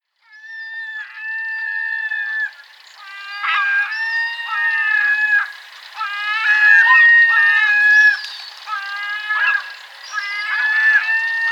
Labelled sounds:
European Herring Gull (Larus argentatus)
- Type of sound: song
- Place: Træna, Nordland, Norway
- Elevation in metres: 0
- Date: 2015-08-23 17:00